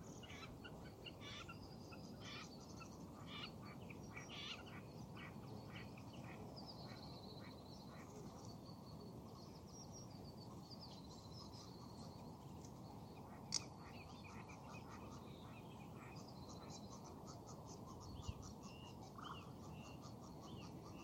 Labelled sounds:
Common Snipe (Gallinago gallinago)
- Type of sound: call